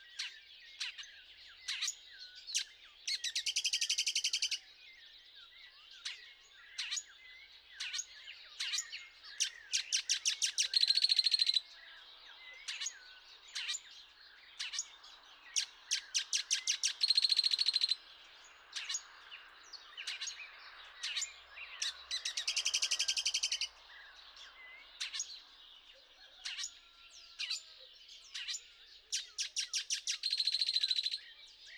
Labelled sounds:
White-throated Towhee (Melozone albicollis)
- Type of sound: song